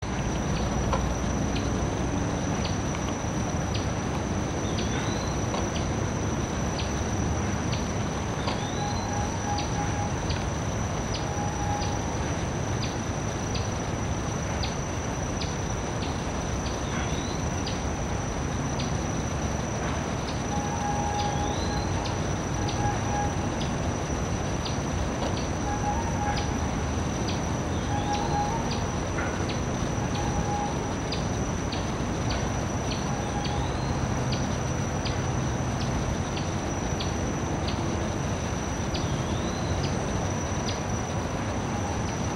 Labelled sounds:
Kentucky Warbler (Geothlypis formosa)
- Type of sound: alarm call
- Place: Parque Bicentenario San Salvador, El Salvador
- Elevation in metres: 850
- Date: 2014-09-26 17:34